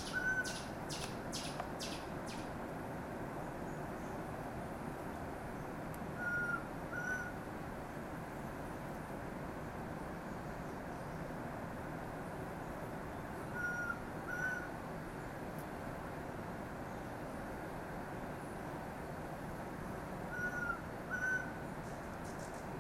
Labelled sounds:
White-throated Antpitta (Grallaria albigula)
- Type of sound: song